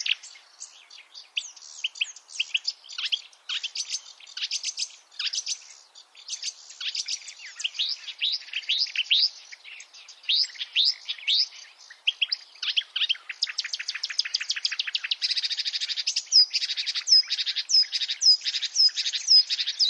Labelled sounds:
Marsh Warbler (Acrocephalus palustris)
- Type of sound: song